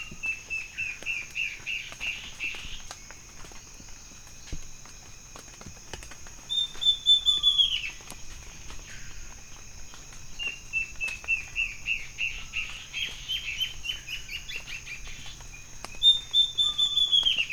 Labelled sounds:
Southern Chestnut-tailed Antbird (Sciaphylax hemimelaena)
- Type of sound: song